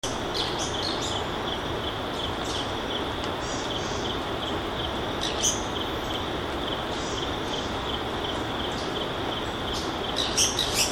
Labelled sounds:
Crested Ant Tanager (Habia cristata)
- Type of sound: call
- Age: adult
- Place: Mistrató, Risaralda, Reserva el Sutu, Colombia
- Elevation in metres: 1600
- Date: 2021-08-14 09:50
- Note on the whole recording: Cuatro individuos muy activos vocalmente